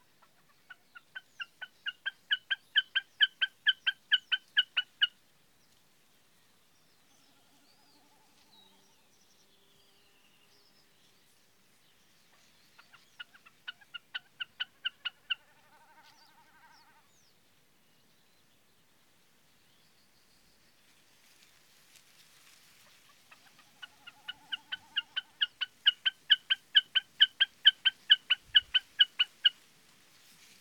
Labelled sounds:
Common Snipe (Gallinago gallinago)
- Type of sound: call
- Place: Asköviken, Västerås, Sweden
- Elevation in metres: 10
- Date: 2015-06-13 05:38
- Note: Calls from a bird on the ground. Some wind noise from the reed I'm recording through